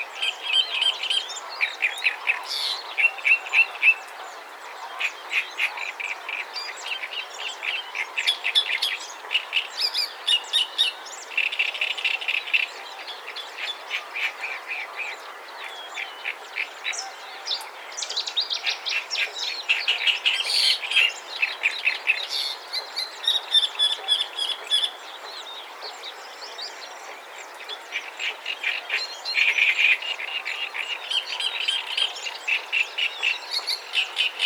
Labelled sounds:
Great Reed Warbler (Acrocephalus arundinaceus)
- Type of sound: song